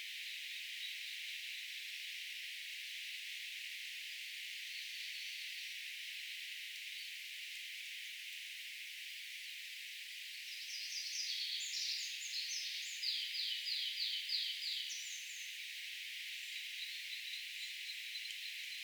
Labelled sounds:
Olive-backed Pipit (Anthus hodgsoni)
- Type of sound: song